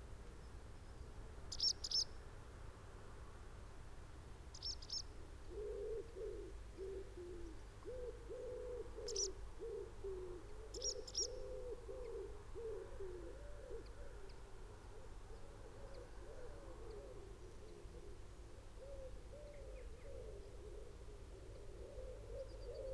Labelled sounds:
Barn Swallow (Hirundo rustica)